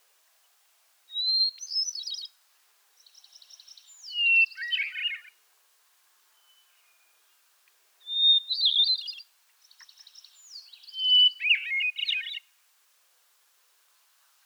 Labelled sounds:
Hermit Thrush (Catharus guttatus)
- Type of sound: song